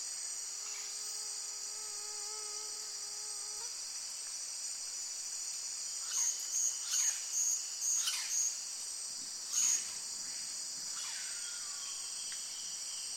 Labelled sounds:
Scaly-breasted Woodpecker (Celeus grammicus)
- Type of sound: call, flight call
- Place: Alto Japurá, margem esquerda., Brazil
- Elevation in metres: 120
- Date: 2014-09-16 08:00